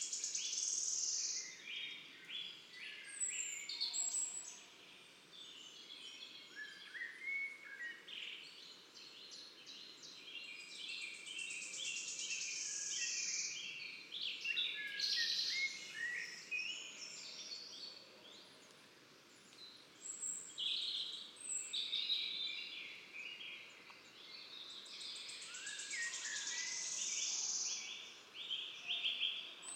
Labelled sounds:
Wood Warbler (Phylloscopus sibilatrix)
- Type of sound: song